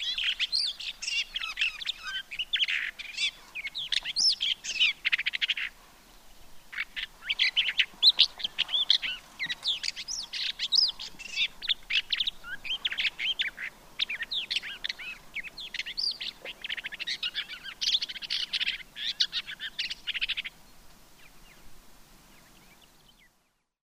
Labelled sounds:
Red-tailed Shrike (Lanius phoenicuroides)
- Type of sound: song